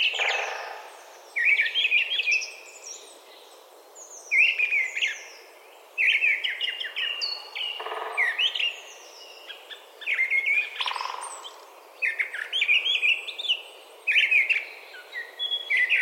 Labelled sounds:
Mistle Thrush (Turdus viscivorus)
- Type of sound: song